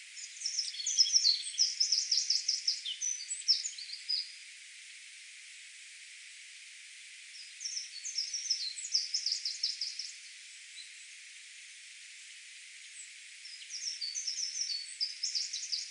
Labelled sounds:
Eurasian Wren (Troglodytes troglodytes)
- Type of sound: song